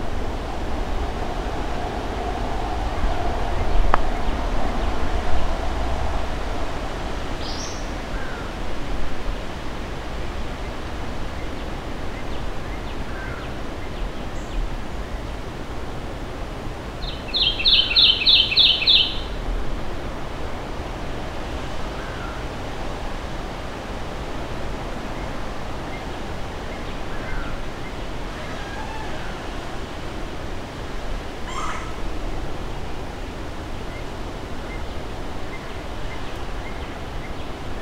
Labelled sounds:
Kentucky Warbler (Geothlypis formosa)
- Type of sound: song